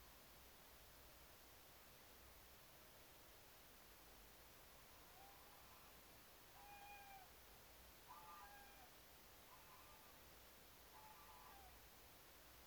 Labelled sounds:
Greylag Goose (Anser anser)
- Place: Minnertsga, Waadhoeke, Friesland, Netherlands
- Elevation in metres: 0
- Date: 2021-04-16 01:30
- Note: Hi there, possibly Anser anser forma domestica (soupgoose) or a gull? Thanks for helping me! Kind regards